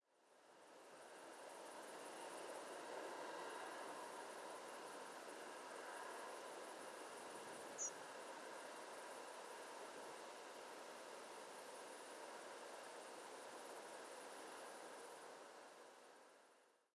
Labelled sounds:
Spotted Flycatcher (Muscicapa striata)
- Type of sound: nocturnal flight call
- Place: Landsort, Nynäshamn Municipality, Stockholms län, Sweden
- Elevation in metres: 10
- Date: 2023-09-01 00:30